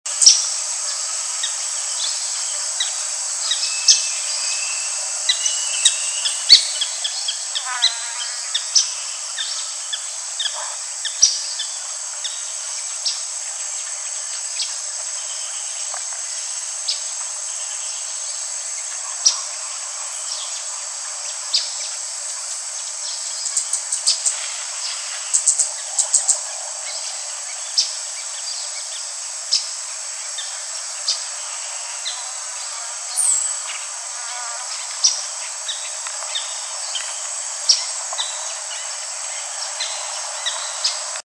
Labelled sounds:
Grey-rumped Treeswift (Hemiprocne longipennis)
- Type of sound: call
- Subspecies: perlonga
- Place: Siberut Utara, Kabupaten Kepulauan Mentawai, Sumatera Barat, Indonesia
- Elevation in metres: 20
- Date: 2018-07-02 18:00